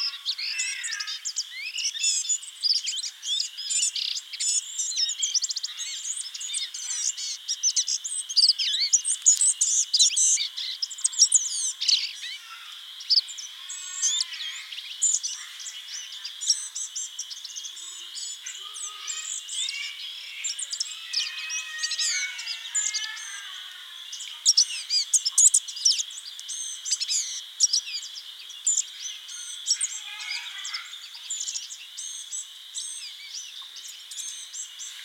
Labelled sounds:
Blue-grey Gnatcatcher (Polioptila caerulea)
- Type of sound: song